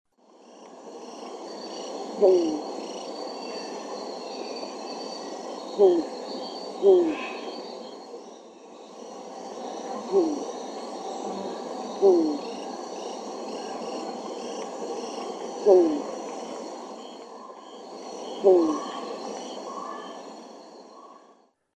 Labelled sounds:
Olive-backed Quail-Dove (Leptotrygon veraguensis)
- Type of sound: call
- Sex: female
- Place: Esmeraldas: Gualpi de Ónzole, Río Ónzole, Ecuador
- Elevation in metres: 60
- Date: 1999-08-18
- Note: Moore et al. 2013: Bird Sounds of Ecuador DVD Disturbance notes or agitated calls